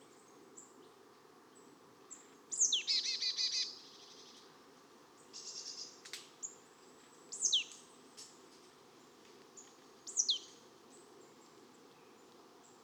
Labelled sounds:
Marsh Tit (Poecile palustris)